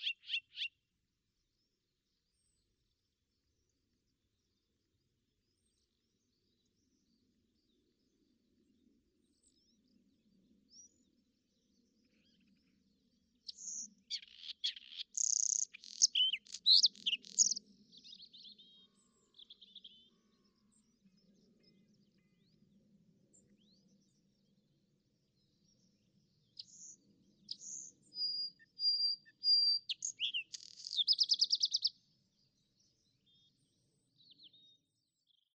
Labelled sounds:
Bluethroat (Luscinia svecica)
- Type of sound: song